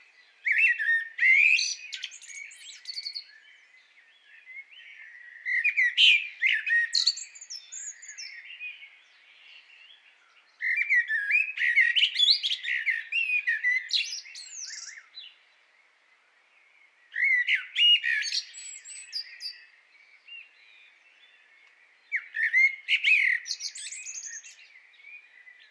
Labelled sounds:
Common Blackbird (Turdus merula)
- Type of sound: song